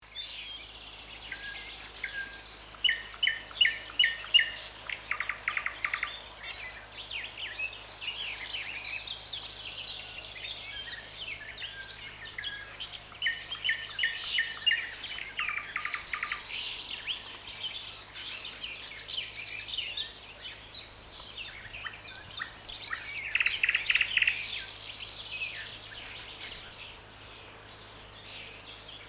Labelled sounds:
Thrush Nightingale (Luscinia luscinia)
- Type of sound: song
- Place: Toky, Pidvolochys'kyi district, Ternopil's'ka oblast, Ukraine
- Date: 2017-05-28 11:59